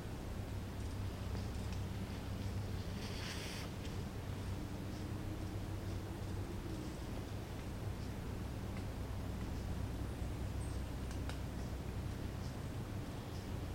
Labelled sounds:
Green-breasted Mountaingem (Lampornis sybillae)
- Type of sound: song